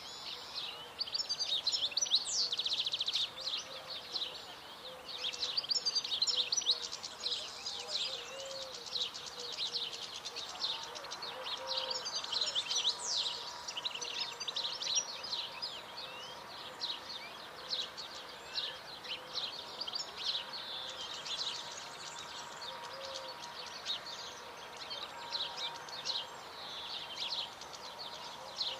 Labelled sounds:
European Goldfinch (Carduelis carduelis)